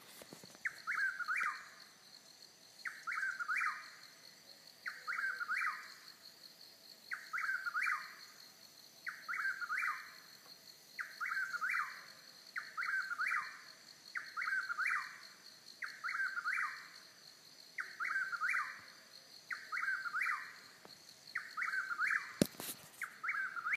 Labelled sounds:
Chuck-will's-widow (Antrostomus carolinensis)
- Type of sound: song
- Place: Goreville, Johnson County, Illinois, United States
- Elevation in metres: 190
- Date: 2015-06-11 21:00